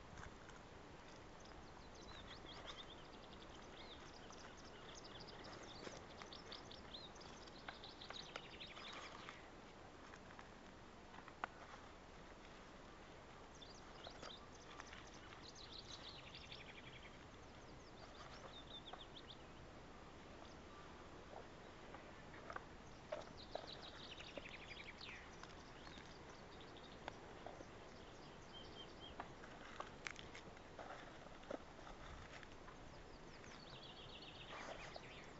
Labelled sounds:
White Wagtail (Motacilla alba)
- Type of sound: song